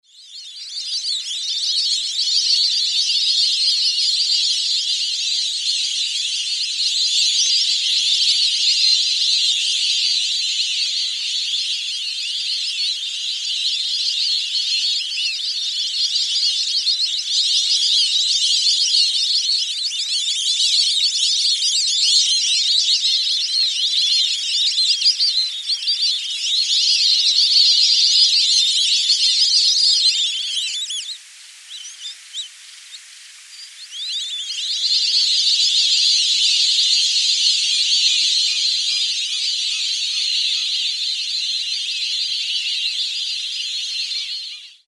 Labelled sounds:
White-faced Whistling Duck (Dendrocygna viduata)
- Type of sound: song
- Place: Lascano, Rocha, Uruguay
- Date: 2004-09-19